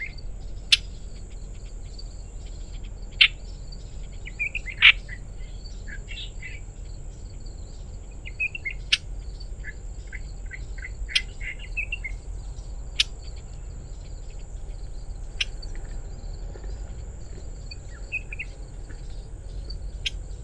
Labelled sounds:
Clamorous Reed Warbler (Acrocephalus stentoreus)
- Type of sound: call, song
- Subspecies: brunnescens
- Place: Ash Sharqiyah South Governorate, Oman
- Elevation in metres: 10
- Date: 2018-11-12 17:10